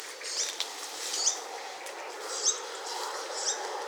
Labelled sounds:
European Serin (Serinus serinus)
- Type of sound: call
- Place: Herblay, Val-d'Oise, Île-de-France, France
- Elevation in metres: 20
- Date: 2019-11-17 09:00